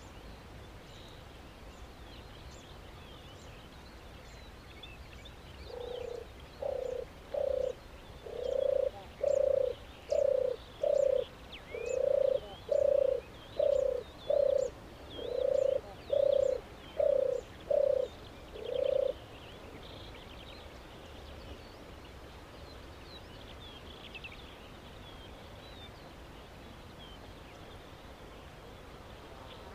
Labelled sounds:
European Turtle Dove (Streptopelia turtur)
- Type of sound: song